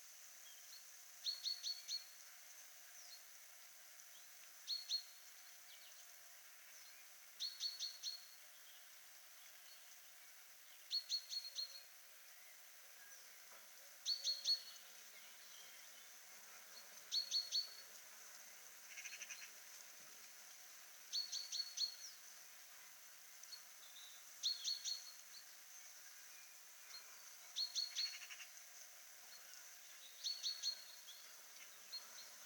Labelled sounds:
Common Chaffinch (Fringilla coelebs)
- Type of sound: call
- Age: adult
- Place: Coddstown, Wexford, County Wexford, Ireland
- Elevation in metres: 0
- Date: 2024-03-23 07:00